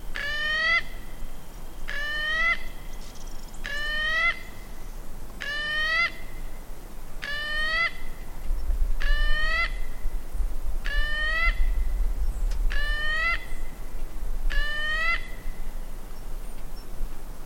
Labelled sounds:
Black-billed Mountain Toucan (Andigena nigrirostris)
- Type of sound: song